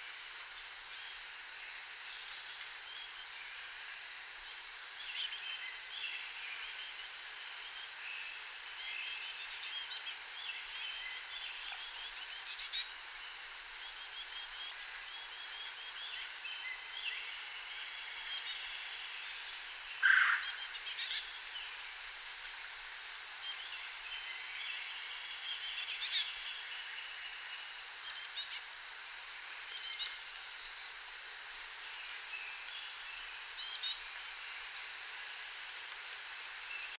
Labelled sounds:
Carolina Chickadee (Poecile carolinensis)
- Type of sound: begging call